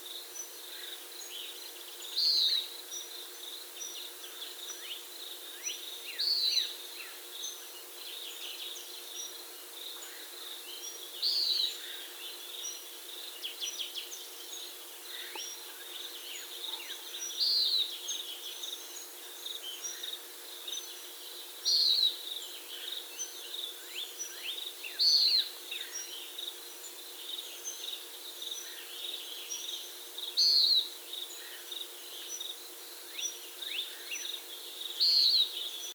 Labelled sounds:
Western Wood Pewee (Contopus sordidulus)
- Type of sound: song